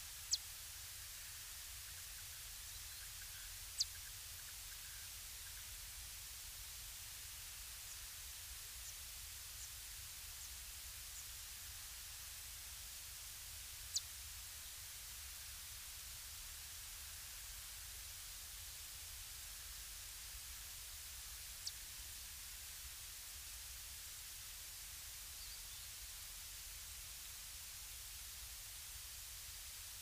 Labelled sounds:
Zitting Cisticola (Cisticola juncidis)